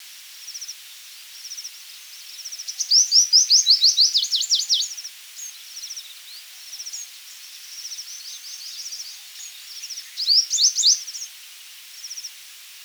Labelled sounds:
Purple Sunbird (Cinnyris asiaticus)
- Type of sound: song
- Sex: male
- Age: adult
- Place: Than, Kutch, Gujarat, India
- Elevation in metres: 120
- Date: 2022-09-11 07:44
- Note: The recording is trimmed by a few seconds from the original version and a highpass filter was applied with a passband limit of 2495 Hz. After applying the filter, it was normalized to -3 dB in Ocenaudio. This is a recorded song of an adult male Purple Sunbird singing from a stump. The area is known to be arid in summer and has extensive desert vegetation. The weather was mostly cloudy and humid